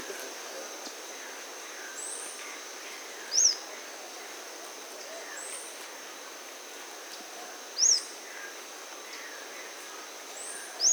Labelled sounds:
White-fronted Tyrannulet (Phyllomyias zeledoni)
- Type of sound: call
- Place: Serranía Sadiri, Madidi NP, La Paz, Bolivia
- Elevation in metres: 800
- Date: 2017-11-09 07:00